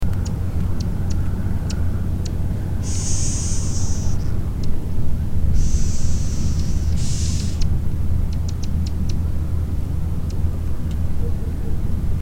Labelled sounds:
Black-tailed Gnatcatcher (Polioptila melanura)
- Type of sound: call
- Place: "Thrasher Corner", Baseline/Salome junction, Maricopa County, Arizona, United States
- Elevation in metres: 280
- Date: 2014-01-07 09:53
- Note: Short sample of 'zhreee' call. Habitat is Sonoran desert scrub, with extensive saltbush and sagebrush. Signal amplified several dB